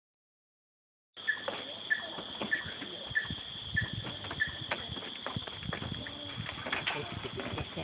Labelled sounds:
Rufous-necked Wood Rail (Aramides axillaris)
- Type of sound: call
- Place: San Antonio, Socorro, New Mexico, United States
- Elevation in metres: 1400
- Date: 2013-07-17 20:25
- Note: Spontaneous calling bird after sunset. No playback used